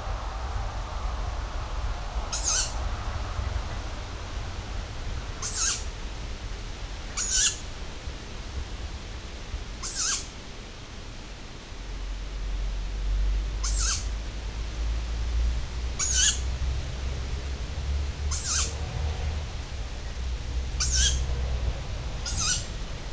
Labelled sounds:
Tawny Owl (Strix aluco)
- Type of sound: begging call